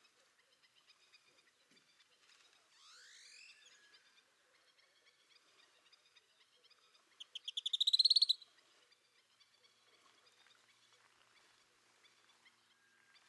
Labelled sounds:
Tropical Kingbird (Tyrannus melancholicus)
- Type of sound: song